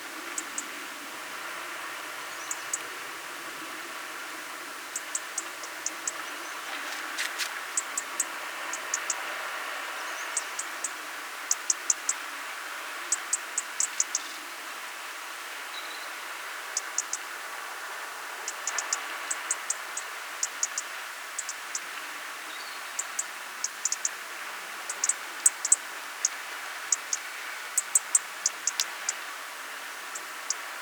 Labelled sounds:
European Robin (Erithacus rubecula)
- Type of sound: "tik" call, call
- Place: Armorique Natural Regional Park (near Ouessant), Finistère, Bretagne, France
- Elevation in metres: 30
- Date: 2018-10-29 09:00